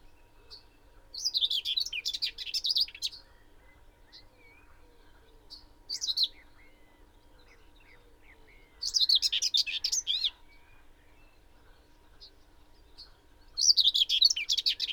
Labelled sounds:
Common Whitethroat (Curruca communis)
- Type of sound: song